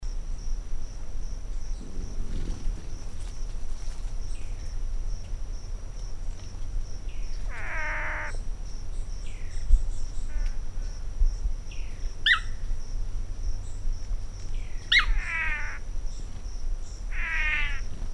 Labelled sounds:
Blue Manakin (Chiroxiphia caudata)
- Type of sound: lekking
- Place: Reserva Volta Velha, Itapoá, SC, Brazil
- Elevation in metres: 50
- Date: 2008-04-12 07:50